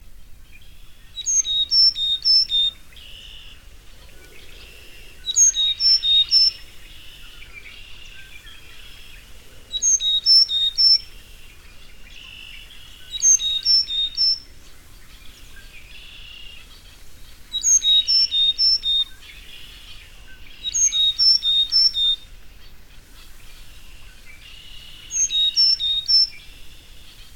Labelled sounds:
Carolina Chickadee (Poecile carolinensis)
- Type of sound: song
- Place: Sequoyah NWR, OK, United States
- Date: 1998-03-20 07:00
- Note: ID certainty 100%. (Archiv. tape 75 side A track 36 seq. A)